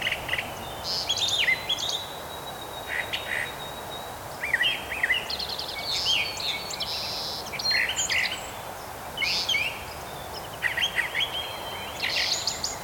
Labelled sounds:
Brown Thrasher (Toxostoma rufum)
- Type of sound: song